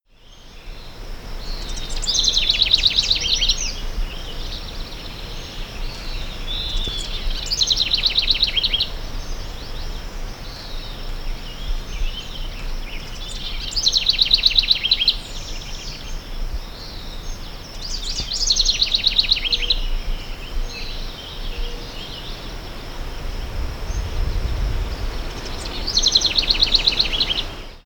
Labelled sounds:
House Wren (Troglodytes aedon)
- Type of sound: song
- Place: Porcupine Creek, 6 km E of St. Marie, Valley County, Montana, United States
- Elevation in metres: 750
- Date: 2015-06-17
- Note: Field Number: MT2015 JRS 04; riparian undergrowth; morning